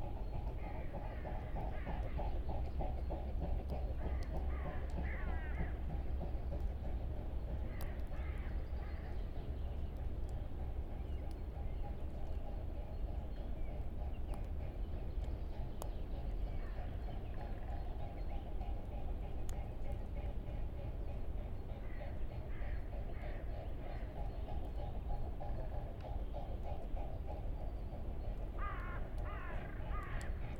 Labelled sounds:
Mute Swan (Cygnus olor)
- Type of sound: Wingbeats